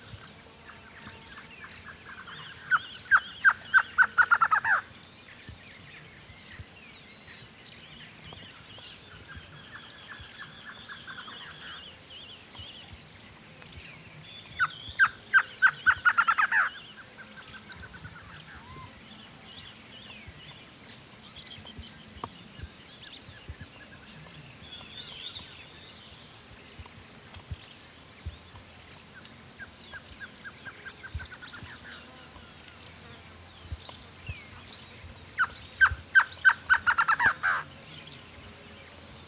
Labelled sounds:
Silvery-cheeked Antshrike (Sakesphorus cristatus)
- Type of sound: song